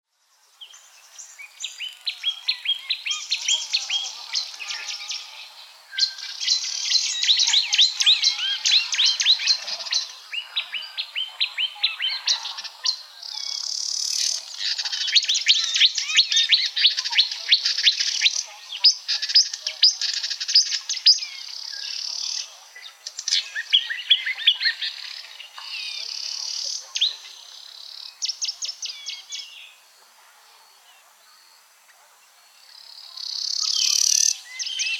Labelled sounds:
Red-faced Cisticola (Cisticola erythrops)
- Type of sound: song
- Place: Mabamba Bay, Busiro (near Entebbe), Wakiso, Central Region, Uganda
- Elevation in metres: 1100
- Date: 2015-02-22 09:42
- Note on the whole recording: Habitat: bushland, papyrus swamp